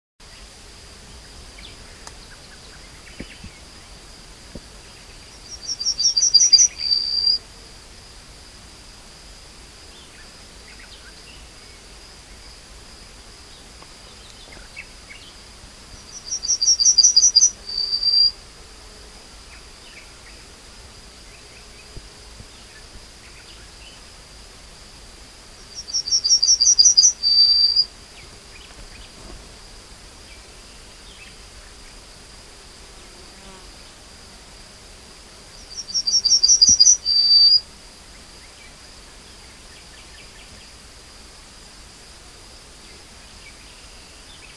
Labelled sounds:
Yellowhammer (Emberiza citrinella)
- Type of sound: song
- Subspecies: erythrogenys
- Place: Lokvata, Strelcha, Pazardzhik Province, Bulgaria
- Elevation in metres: 750
- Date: 2015-06-23 20:03